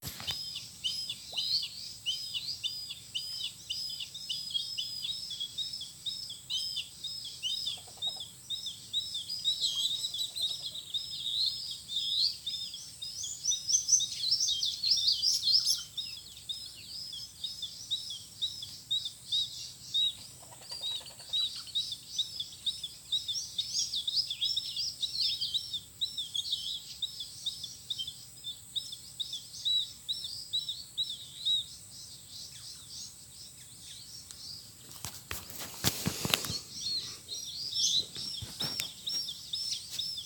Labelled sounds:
Comb-crested Jacana (Irediparra gallinacea)
- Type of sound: call
- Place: Fogg Dam, Litchfield Municipality, Northern Territory, Australia
- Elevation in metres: 10
- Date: 2022-02-12 08:48